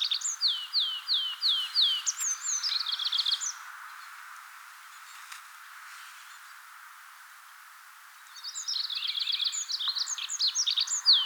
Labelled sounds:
Olive-backed Pipit (Anthus hodgsoni)
- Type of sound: song